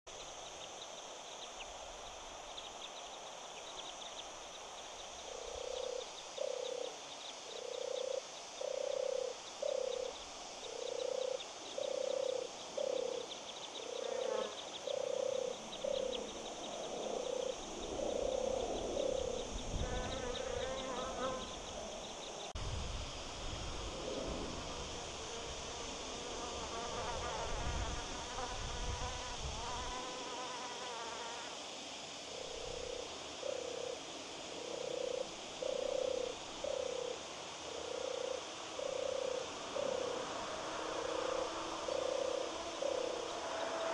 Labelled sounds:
European Turtle Dove (Streptopelia turtur)
- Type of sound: song
- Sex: male
- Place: refugio de la serpiente, estepa, Sevilla, Andalucía, Spain
- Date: 2015-07-17
- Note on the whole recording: Posada sobre un poste de conducción eléctrica. En un punto de agua a las horas de más calor. Se puede oír gran número de cigarras Cicada Barbara cantando, y muchas abejas Apis Mellifera recogiendo agua. En este refugio se ha restaurado una casa antigua de pueblo, se han plantado árboles y se han instalado comederos, bebederos y una estación de anillamiento. Se están realizando gran cantidad de actividades en el lugar